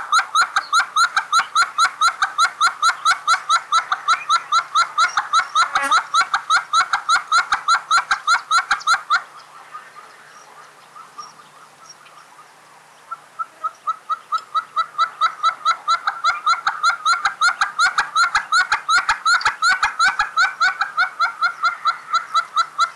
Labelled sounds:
Western Red-billed Hornbill (Tockus kempi)
- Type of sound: song